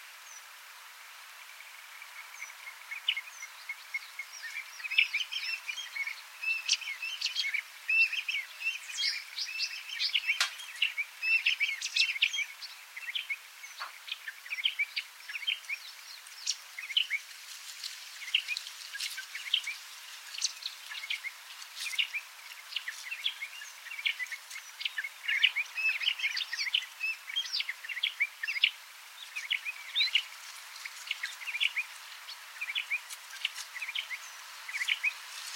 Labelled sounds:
Red-winged Francolin (Scleroptila levaillantii)